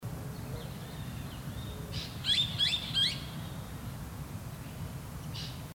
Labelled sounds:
Scimitar-billed Woodcreeper (Drymornis bridgesii)
- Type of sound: call
- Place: Córdoba: Embalse, Argentina
- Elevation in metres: 537
- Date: 2015-02-05 19:20
- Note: Park with exotic trees (eucalyptus, conifers). During my 6 days of visit the species, common here, was heard throughout day, but never at dawn or dusk